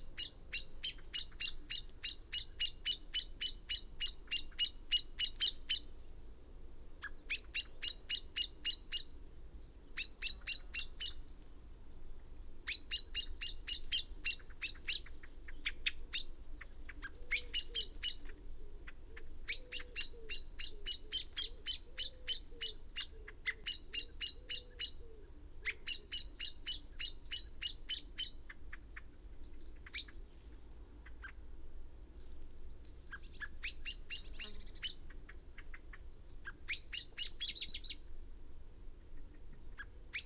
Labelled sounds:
Common Blackbird (Turdus merula)